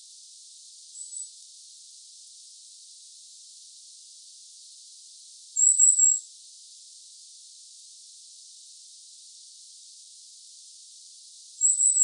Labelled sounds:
Goldcrest (Regulus regulus)
- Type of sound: call